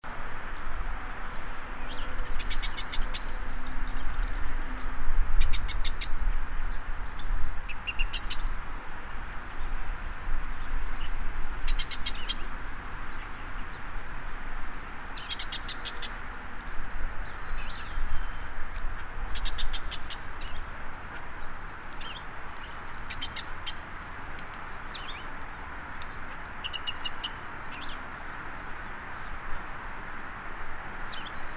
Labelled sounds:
Virginia Rail (Rallus limicola)
- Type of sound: Recorded on a Marantz PMD661 recorder using a Sennheiser ME66 microphone. playback-used:no